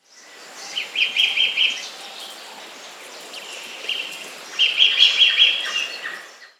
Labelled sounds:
White-tailed Nuthatch (Sitta himalayensis)
- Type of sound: song
- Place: Bardia National Park, Bheri, Mid-Western Region, Nepal
- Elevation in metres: 160
- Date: 2016-04-14 16:00
- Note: 90% sure it is this species. There are a number of records from the Terai region of Nepal between Nov-April